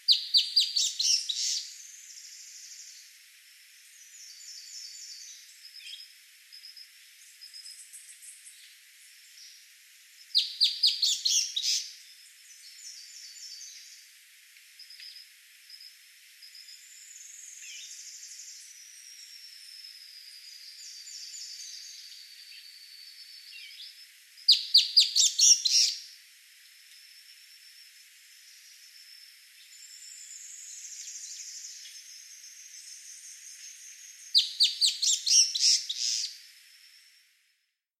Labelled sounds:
Streak-headed Antbird (Drymophila striaticeps)
- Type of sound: song